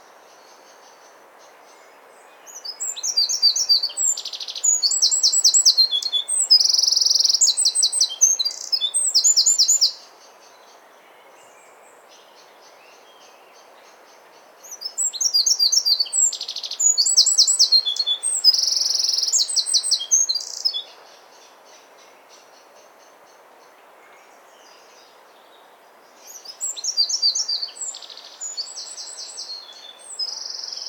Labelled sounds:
Eurasian Wren (Troglodytes troglodytes)
- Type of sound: song